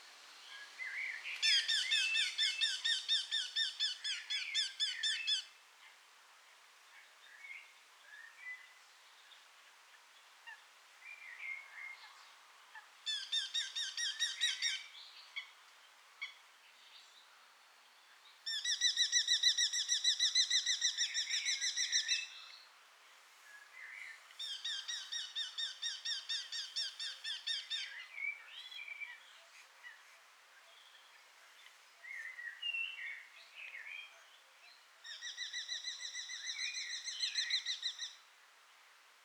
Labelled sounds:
Eurasian Hobby (Falco subbuteo)
- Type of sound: flight call
- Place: Comines-Warneton, Hainaut, Wallonie, Belgium
- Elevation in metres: 20
- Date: 2018-05-18 22:00